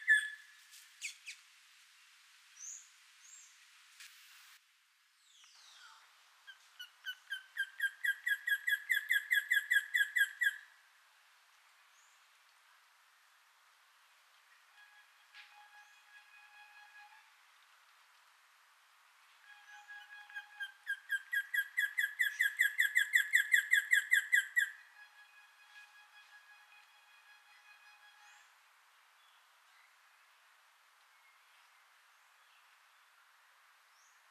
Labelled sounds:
Buff-throated Woodcreeper (Xiphorhynchus guttatus)